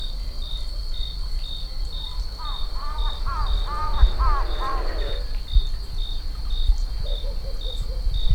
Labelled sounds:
Giant Snipe (Gallinago undulata)
- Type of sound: song
- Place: Belo Oriente, Minas Gerais, Brazil
- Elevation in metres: 260
- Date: 2016-07-21 21:00